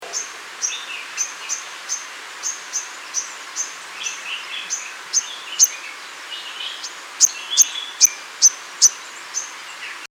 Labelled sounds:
Purple Sunbird (Cinnyris asiaticus)
- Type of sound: call
- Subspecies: asiaticus
- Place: Sinhgad Payatha (near Aatekar Vasti), Pune, Maharashtra, India
- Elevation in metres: 700
- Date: 2014-09-12 11:52